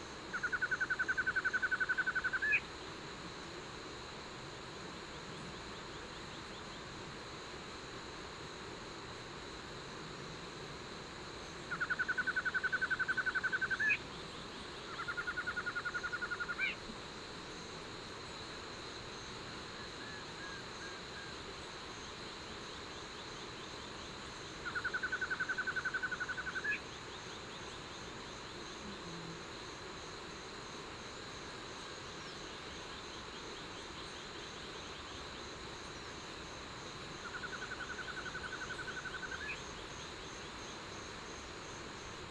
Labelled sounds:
Black-crowned Antshrike (Thamnophilus atrinucha)
- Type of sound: song